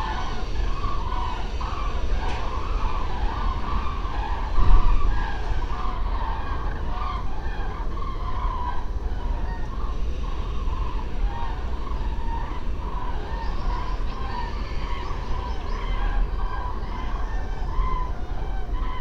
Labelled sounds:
Common Crane (Grus grus)